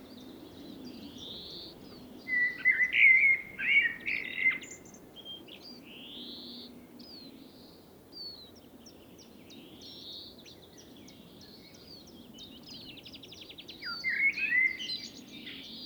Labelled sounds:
Common Blackbird (Turdus merula)
- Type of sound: song